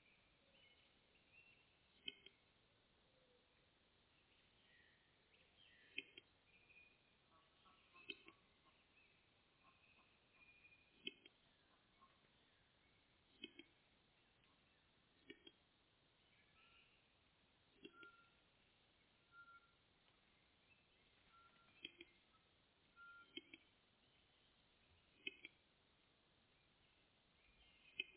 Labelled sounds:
Western Capercaillie (Tetrao urogallus)
- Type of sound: song